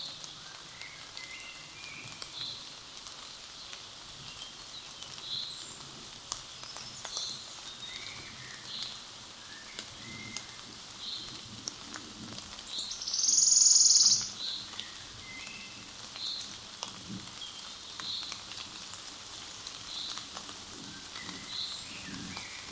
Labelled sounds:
Wood Warbler (Phylloscopus sibilatrix)
- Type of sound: song